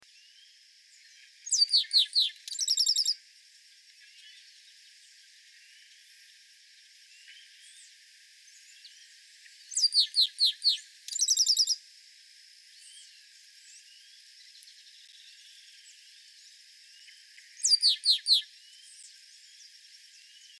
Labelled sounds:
Chestnut-capped Blackbird (Chrysomus ruficapillus)
- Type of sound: song
- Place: Boa Esperança do Sul, São Paulo, Brazil
- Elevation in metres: 460
- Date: 2011-12-11 11:00